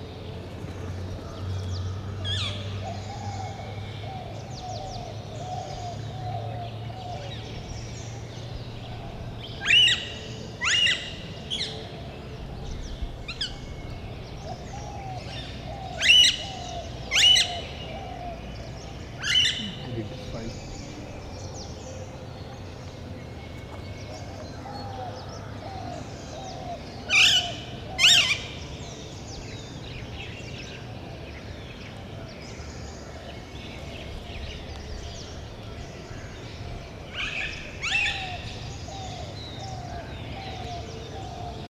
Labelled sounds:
Alexandrine Parakeet (Psittacula eupatria)